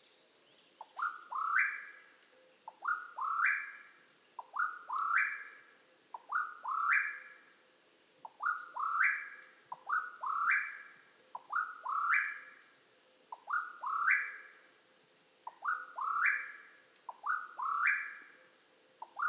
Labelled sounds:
Mexican Whip-poor-will (Antrostomus arizonae)